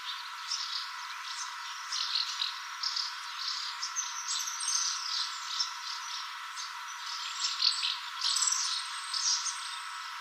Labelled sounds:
Little Swift (Apus affinis)
- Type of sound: flight call